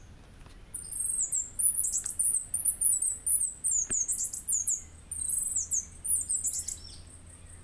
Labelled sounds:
Band-tailed Barbthroat (Threnetes ruckeri)
- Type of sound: song
- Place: Fortuna Forest Reserve, Chiriquí, Panama
- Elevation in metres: 1000
- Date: 2017-04-29 08:57
- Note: Singing from a perch about 8 m away